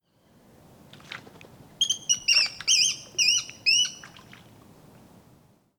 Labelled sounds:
Water Rail (Rallus aquaticus)
- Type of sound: call
- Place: Gmina Wyry (near Tychy), Powiat mikołowski, śląskie, Poland
- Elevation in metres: 260
- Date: 2020-09-17 17:53